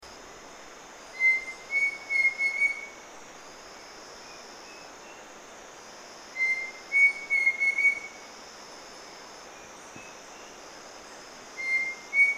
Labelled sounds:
Pavonine Cuckoo (Dromococcyx pavoninus)
- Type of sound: song
- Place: Quitacalzones, Peru
- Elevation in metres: 1100
- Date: 2009-08-24 11:00